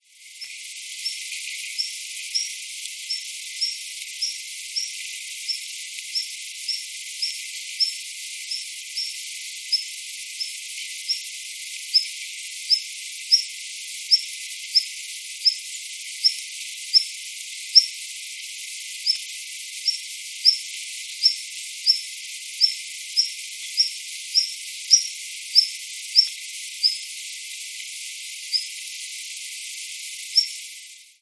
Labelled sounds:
Black Redstart (Phoenicurus ochruros)
- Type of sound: call
- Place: Mölndal, Mölndal Municipality, Västra Götalands län, Sweden
- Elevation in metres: 100
- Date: 2023-11-27 09:00
- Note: high pass filter 2000 Hz 6 db noise reduction